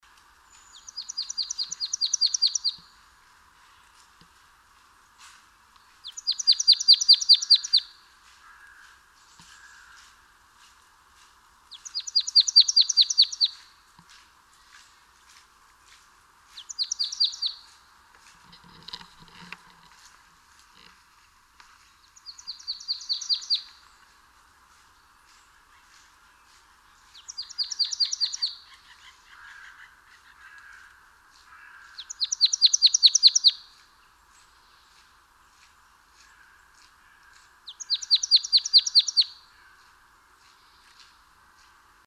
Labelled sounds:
Marsh Tit (Poecile palustris)
- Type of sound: song
- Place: Guewenheim, Haut-Rhin, Grand Est, France
- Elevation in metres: 340
- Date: 2018-01-08 11:00
- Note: Seen Marsh/Willow Tit Editing: High-pass filter, cutoff frequency 1kHz, some amplification. Equipment: Olympus WS-822 digital recorder with Wildtronics Mono amplified parabolic microphone